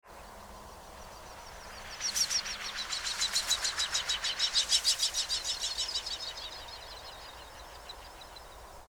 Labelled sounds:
Mallard (Anas platyrhynchos)
- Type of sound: wings
- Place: Gmina Nieporęt (near Białobrzegi), legionowski, mazowieckie, Poland
- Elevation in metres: 70
- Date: 2015-10-29 17:20